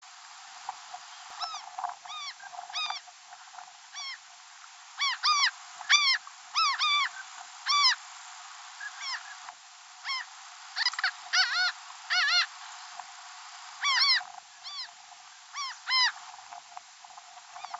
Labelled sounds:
Large-billed Tern (Phaetusa simplex)
- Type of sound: call
- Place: Reserva Biológica do Mato Grande - Arroio Grande, Rio Grande do Sul, Brazil
- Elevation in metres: 0
- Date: 2008-05-17 10:45